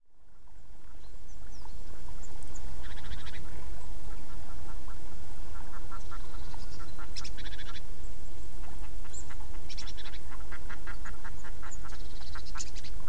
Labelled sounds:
Red-throated Loon (Gavia stellata)
- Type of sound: call, flight call
- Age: adult
- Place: Hällögern; Västerbotten, Sweden
- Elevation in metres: 0
- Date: 2022-08-20 05:00
- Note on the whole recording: Adult flying out to sea to feed